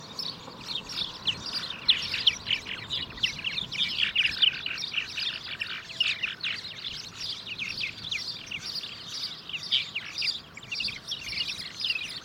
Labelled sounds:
Purple Martin (Progne subis)
- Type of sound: call, song
- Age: adult
- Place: Seabrook, Rockingham County, New Hampshire, United States
- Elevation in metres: 0
- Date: 2021-06-07 07:30